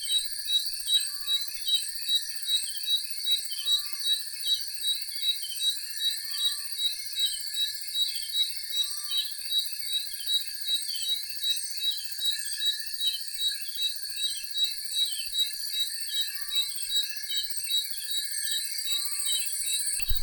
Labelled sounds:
Sandy Scops Owl (Otus icterorhynchus)
- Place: Haut - Nyong, East, Cameroon
- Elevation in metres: 750
- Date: 2021-07-13 20:00
- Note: Identification by best match, but not confirmed as I did not see it. It was calling from forest close to a large rock outcropping and seemed to be in the canopy. I tried playback both with from the recording from the Chappuis CD and with this cut, but it did not seem to respond to either